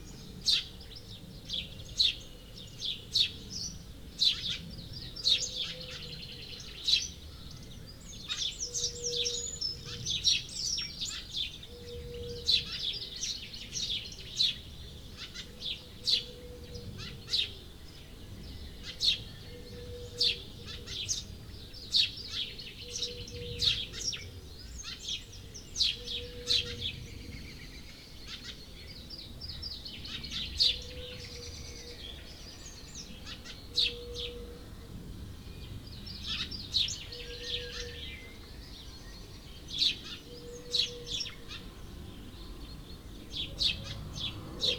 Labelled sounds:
Eurasian Tree Sparrow (Passer montanus)
- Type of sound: call
- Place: Ryedale District (near Helperthorpe), North Yorkshire, England, United Kingdom
- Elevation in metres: 80
- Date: 2014-06-04 05:14